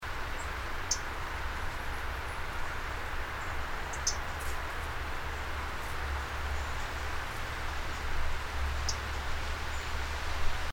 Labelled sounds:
MacGillivray's Warbler (Geothlypis tolmiei)
- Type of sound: call
- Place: Swan Lake, Victoria, Vancouver Island, BC, Canada
- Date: 2012-08-31 17:23